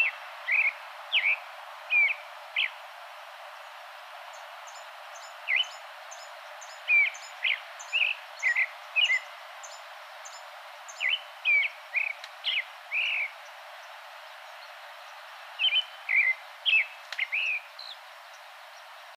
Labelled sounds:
Creamy-bellied Thrush (Turdus amaurochalinus)
- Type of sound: song